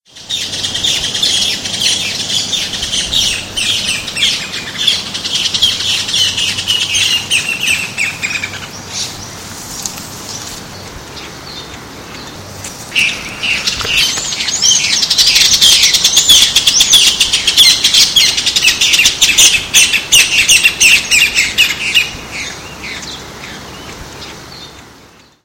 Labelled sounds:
Caatinga Cacholote (Pseudoseisura cristata)
- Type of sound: alarm call, song
- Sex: female, male
- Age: juvenile
- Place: Comandatuba Island, Una, Bahia, Brazil
- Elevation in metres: 0
- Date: 2013-01-26 08:00
- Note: Four individuals. Perhaps one couple and two juveniles sing and calls near nest on flamboyant (Delonix regia). Male and female enter in the nest after this record. More one couple has nest on the another flamboyant